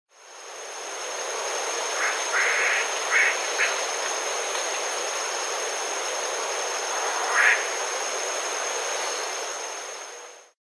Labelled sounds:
Purple-throated Fruitcrow (Querula purpurata)
- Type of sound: call
- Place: Esmeraldas: La Pampa near Cayapas-Mataje Ecological Reserve, Ecuador
- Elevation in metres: 5
- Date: 1999-12-15